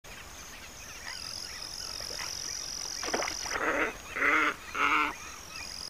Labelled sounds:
Glossy Ibis (Plegadis falcinellus)
- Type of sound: flight call
- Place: brazo del este, sevilla, andalucía, Spain
- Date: 2016-03-29